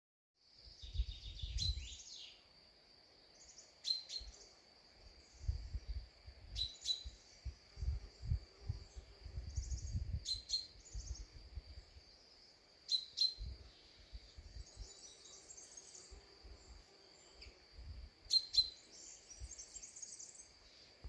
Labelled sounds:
Common Chaffinch (Fringilla coelebs)
- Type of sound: call
- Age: adult
- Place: San Giovanni in Fiore, Provincia di Cosenza, Calabria, Italy
- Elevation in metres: 1300
- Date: 2020-05-22 18:30